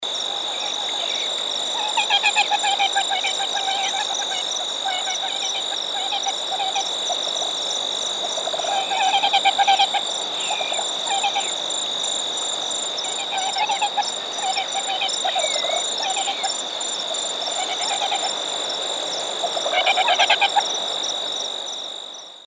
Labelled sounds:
Lesser Nighthawk (Chordeiles acutipennis)
- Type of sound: flight call
- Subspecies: acutipennis
- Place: Maraú, BA. Saquaíra, Brazil
- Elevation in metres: 10
- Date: 2001-01-24 19:35
- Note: Dunes beside road. Single bird, flying 2-5 m above the ground but occasionally climbing to c.50 m